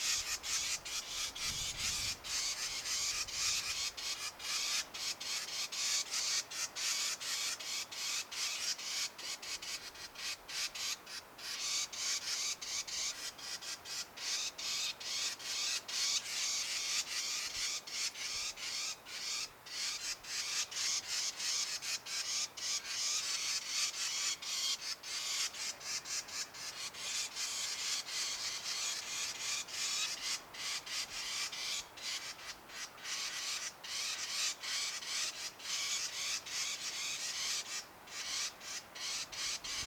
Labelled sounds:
Carolina Wren (Thryothorus ludovicianus)
- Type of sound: alarm call